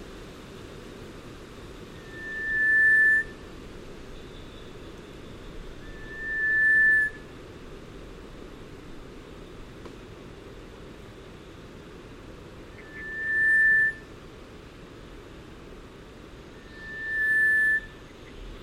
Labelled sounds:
Hook-billed Vanga (Vanga curvirostris)
- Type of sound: song